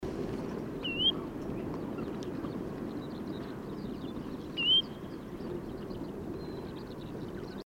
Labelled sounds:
Grey-tailed Tattler (Tringa brevipes)
- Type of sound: flight call
- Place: Galuut, Galuut, Bayankhongor, Mongolia
- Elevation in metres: 2100
- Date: 2010-06-10 12:00
- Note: Recorded in steppe lake Ikh Gun, also drinking place of horses. Good stopping palce for shorebirds- Flight call is desbribed as Common Ringed-Plover like tuu-eet